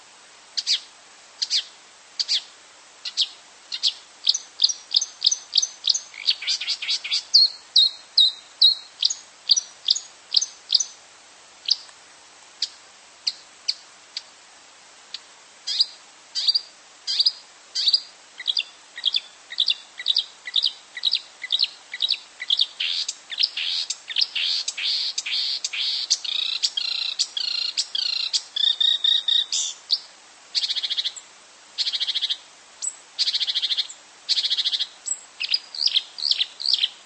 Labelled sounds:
Marsh Warbler (Acrocephalus palustris)
- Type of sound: song